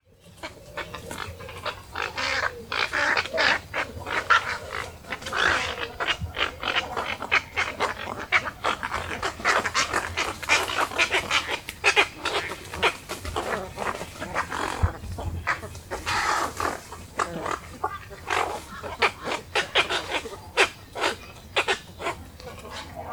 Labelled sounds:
Western Cattle Egret (Bubulcus ibis)
- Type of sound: alarm call, call, flight call, mating calls at nest
- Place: Capodimonte, Province of Viterbo, Lazio, Italy
- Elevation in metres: 320
- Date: 2023-05-06 11:00